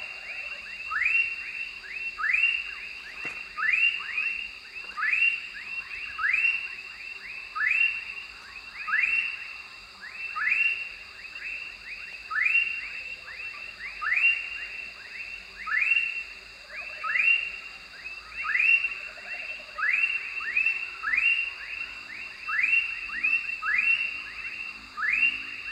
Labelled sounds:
Blue-faced Honeyeater (Entomyzon cyanotis)
- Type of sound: song